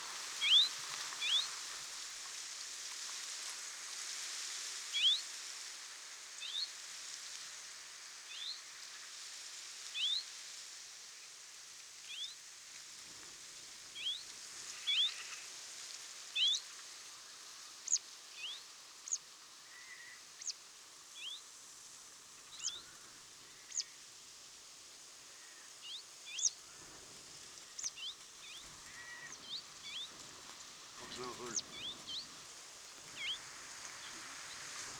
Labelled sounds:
Common Rosefinch (Carpodacus erythrinus)
- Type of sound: call
- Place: Argalant, Töv, Mongolia
- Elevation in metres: 1200
- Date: 2022-09-10 08:00